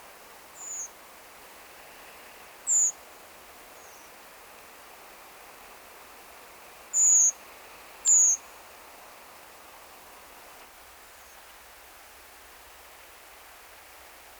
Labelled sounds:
Redwing (Turdus iliacus)
- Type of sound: alarm call, call, flight call
- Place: Armorique Natural Regional Park (near Ouessant), Finistère, Bretagne, France
- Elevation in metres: 30
- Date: 2021-11-11 08:00